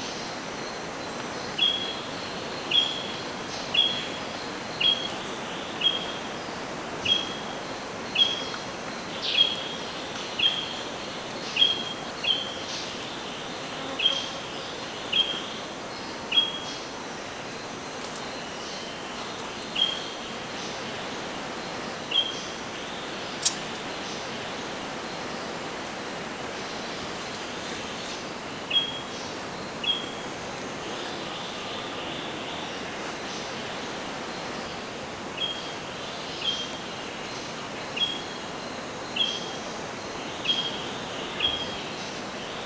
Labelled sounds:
Olive Sunbird (Cyanomitra olivacea)
- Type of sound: call